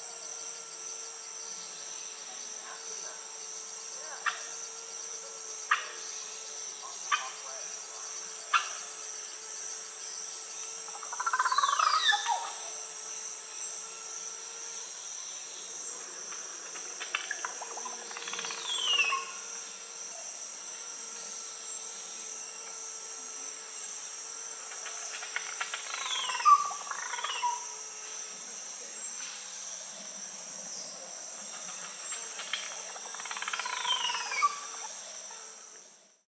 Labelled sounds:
Crested Oropendola (Psarocolius decumanus)